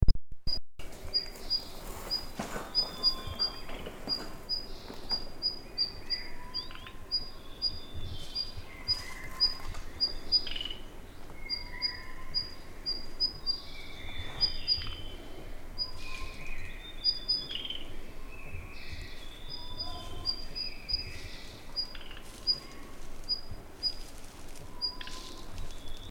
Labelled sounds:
Golden Bush Robin (Tarsiger chrysaeus)
- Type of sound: call
- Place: Bhulkan, Chamoli, Uttarakhand, India
- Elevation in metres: 2900
- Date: 2015-05-05 17:00